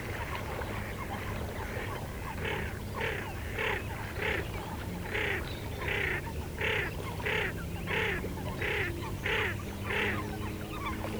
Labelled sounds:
Common Pochard (Aythya ferina)
- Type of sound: call
- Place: Baix Cinca (near Fraga), Huesca, Aragon, Spain
- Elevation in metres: 240
- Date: 2024-01-14 12:00